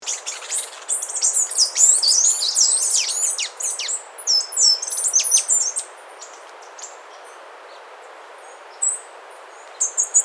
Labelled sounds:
Black-capped Hemispingus (Kleinothraupis atropileus)
- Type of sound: song
- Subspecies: atropileus
- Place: R. N. Rio Blanco, Caldas, Colombia
- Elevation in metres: 2800
- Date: 2008-07-20 08:40